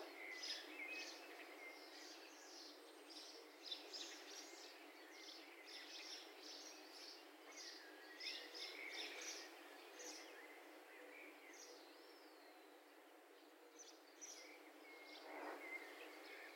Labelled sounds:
House Sparrow (Passer domesticus)